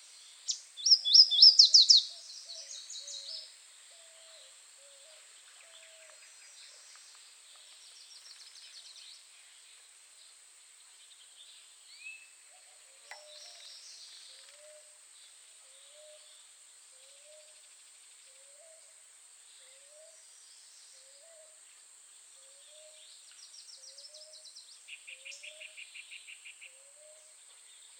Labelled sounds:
American Yellow Warbler (Setophaga aestiva)
- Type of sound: song